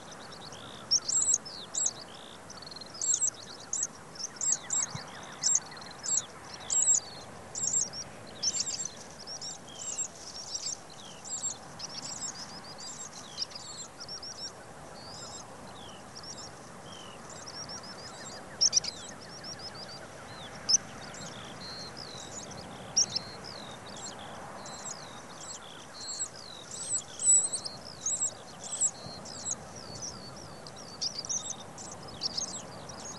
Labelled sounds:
Meadow Pipit (Anthus pratensis)
- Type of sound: begging call